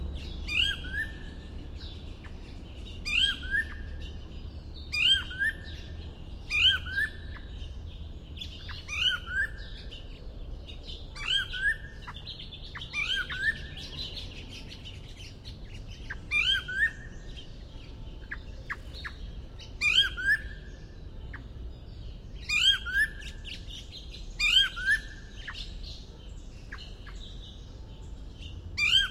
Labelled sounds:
Clay-colored Thrush (Turdus grayi)
- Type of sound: call
- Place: MEX, Oax, oaxaca Jardin Botanico, Mexico
- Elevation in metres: 1600
- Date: 2015-06-29 09:00